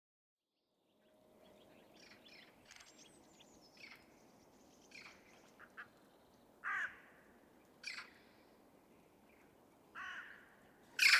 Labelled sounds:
Eurasian Magpie (Pica pica)
- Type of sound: call, song
- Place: Høsbjør, Ringsaker, County of Hedmark, Norway
- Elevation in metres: 150
- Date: 2019-02-24 14:27